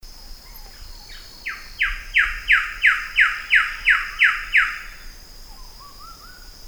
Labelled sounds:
Wilson's Bird-of-paradise (Diphyllodes respublica)
- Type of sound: song
- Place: above Wailebed, Batanta Island, Papua Barat, Indonesia
- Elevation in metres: 330
- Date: 2008-08-26